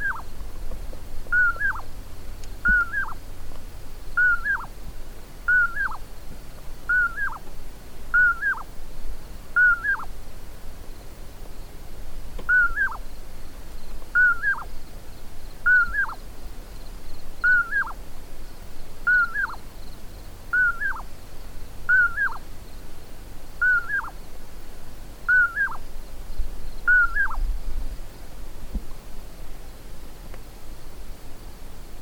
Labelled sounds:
Common Poorwill (Phalaenoptilus nuttallii)
- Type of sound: song